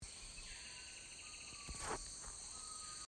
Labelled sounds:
Pygmy Antwren (Myrmotherula brachyura)
- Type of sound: song
- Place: IBAA House Tambopata, Madre de Dios, Peru
- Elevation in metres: 200
- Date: 2019-07-24 10:30